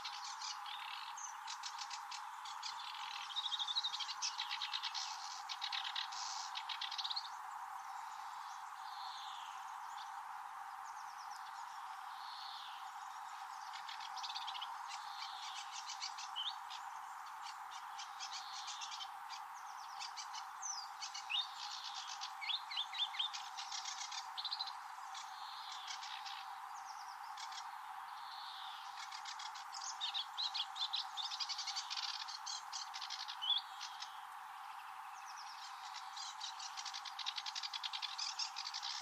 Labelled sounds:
Sedge Warbler (Acrocephalus schoenobaenus)
- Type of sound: song